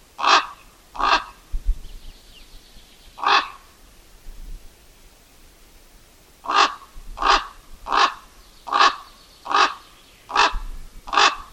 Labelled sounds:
Northern Raven (Corvus corax)
- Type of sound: call